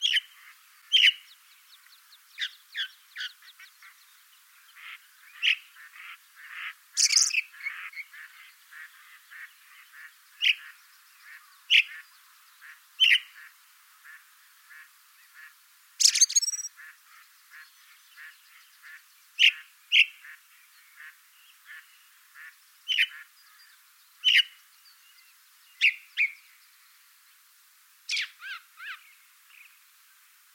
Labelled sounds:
Ring Ouzel (Turdus torquatus)
- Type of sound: song
- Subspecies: alpestris
- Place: Rüschegg, Schwarzenburg District, Canton of Bern, Switzerland
- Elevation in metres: 1600
- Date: 2015-05-31 06:00